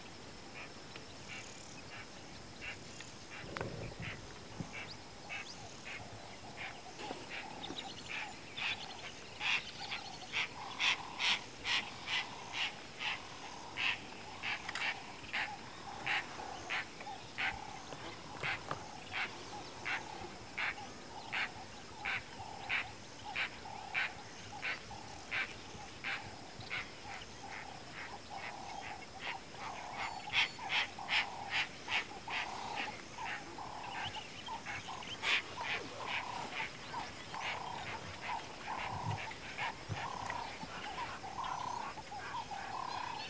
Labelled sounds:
Lilac-breasted Roller (Coracias caudatus)
- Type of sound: call
- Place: Babati, Manyara Region, Tanzania
- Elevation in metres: 1100
- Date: 2018-06-14 10:30
- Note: ID by Werzik